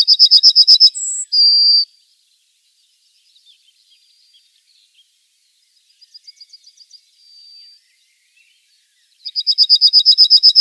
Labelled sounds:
Yellowhammer (Emberiza citrinella)
- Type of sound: song